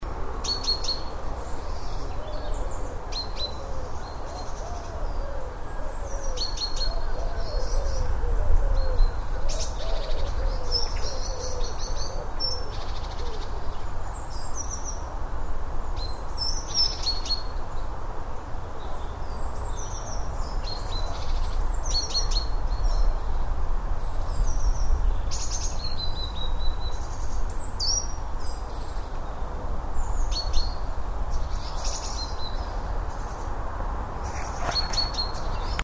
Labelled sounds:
Great Tit (Parus major)
- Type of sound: call
- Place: United Kingdom Westdene Wood, Brighton, United Kingdom
- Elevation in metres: 80
- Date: 2011-12-25 08:35